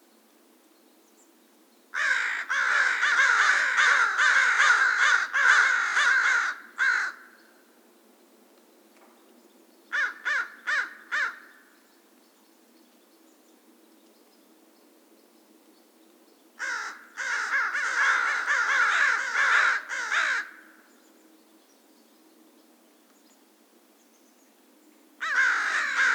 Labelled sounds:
American Crow (Corvus brachyrhynchos)
- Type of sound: call